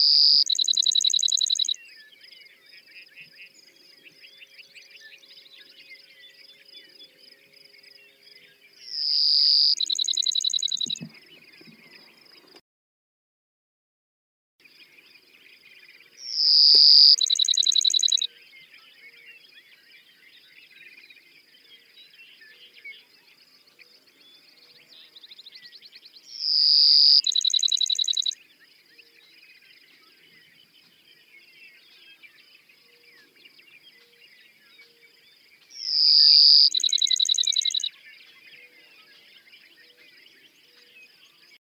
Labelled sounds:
Brewer's Sparrow (Spizella breweri)
- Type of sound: song